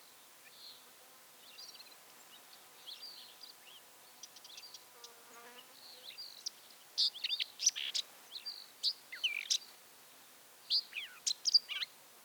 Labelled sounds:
Common Whitethroat (Curruca communis)
- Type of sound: song